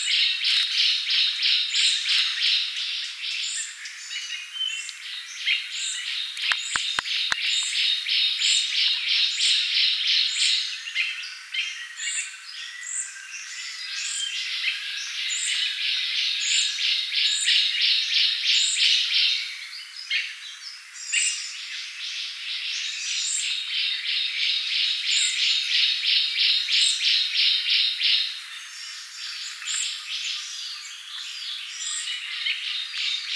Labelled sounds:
Evergreen Forest Warbler (Bradypterus lopezi)
- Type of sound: song